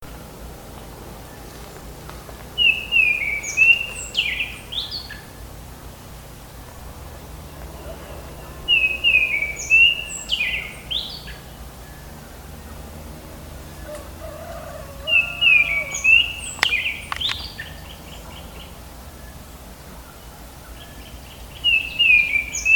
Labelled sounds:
Orange Ground Thrush (Geokichla gurneyi)
- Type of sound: song
- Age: adult
- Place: Marutswa Forest, Bulwer, KwaZulu-Natal, South Africa
- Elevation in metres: 1500
- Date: 2019-11-15 07:30
- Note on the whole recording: A bird responding to playback, calling from within the forest canopy